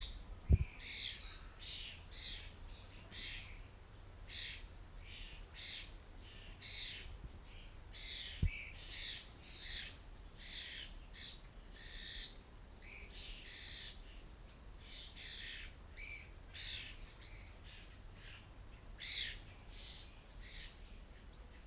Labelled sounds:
Common Starling (Sturnus vulgaris)
- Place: Eğirdir, Eğirdir, Isparta, Turkey
- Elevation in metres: 900
- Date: 2021-07-18 09:06
- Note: Juveniles and adults were hanging out in the area